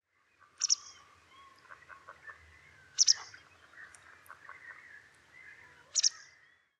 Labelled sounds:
White Wagtail (Motacilla alba)
- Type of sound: flight call
- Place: Bådahällan, Umeå Municipality, Västerbotten County, Sweden
- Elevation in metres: 0
- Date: 2023-04-20 18:00
- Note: SNR 49dB (ISO/ITU)